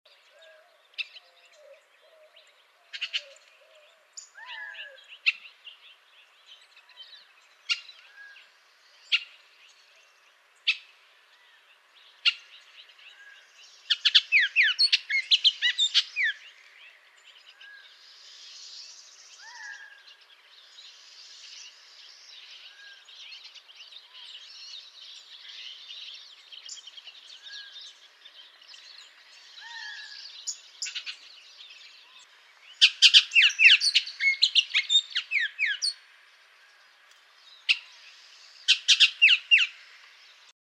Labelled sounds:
Bullock's Oriole (Icterus bullockii)
- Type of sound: call, song, cherk call
- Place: Portal, Arizona, United States
- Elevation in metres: 1400
- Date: 2015-04-23 07:32